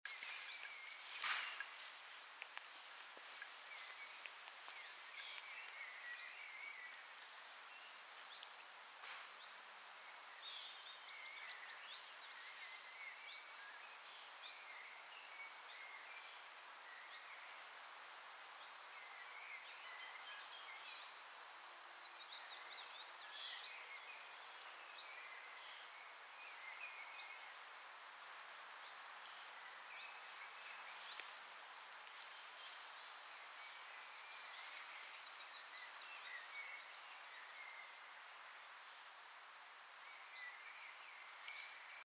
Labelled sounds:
European Pied Flycatcher (Ficedula hypoleuca)
- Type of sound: begging call
- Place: Hallstahammar, Hallstahammar, Västmanlands län, Sweden
- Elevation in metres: 40
- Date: 2014-06-25 06:51
- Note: Begging juvenile, just fledged